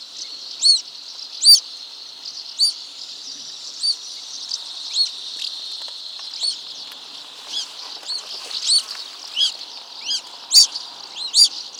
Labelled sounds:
Alpine Swift (Tachymarptis melba)
- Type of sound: call, flight call
- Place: Campo Arañuelo (near Toril), Cáceres, Extremadura, Spain
- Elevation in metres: 220
- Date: 2018-07-01 19:00